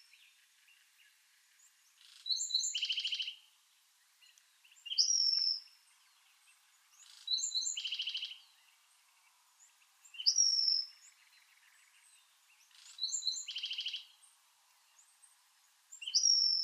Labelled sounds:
Black-throated Sparrow (Amphispiza bilineata)
- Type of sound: dawn song